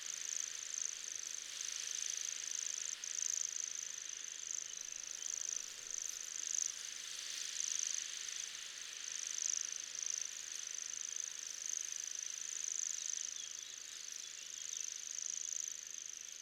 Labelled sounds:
Common Grasshopper Warbler (Locustella naevia)
- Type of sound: song